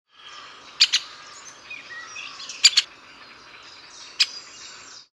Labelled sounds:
Great Spotted Woodpecker (Dendrocopos major)